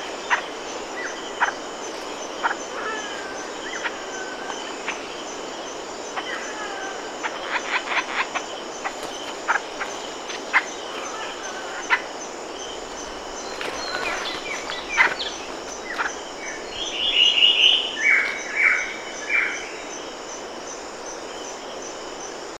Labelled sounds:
Grey-olive Greenbul (Phyllastrephus cerviniventris)